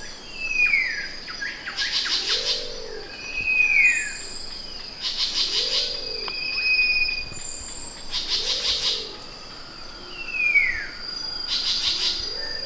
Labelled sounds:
Chestnut-bellied Monarch (Monarcha castaneiventris)
- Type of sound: song